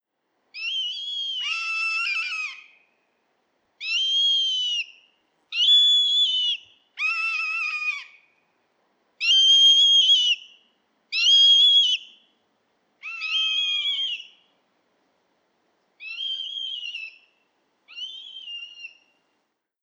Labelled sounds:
Rough-legged Buzzard (Buteo lagopus)
- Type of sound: alarm call
- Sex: female
- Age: adult, juvenile
- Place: Umeå stad, Västerbottens län, Sweden
- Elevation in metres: 10
- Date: 2021-08-01 15:00
- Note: Short visit at breeding site. Undisclosed locality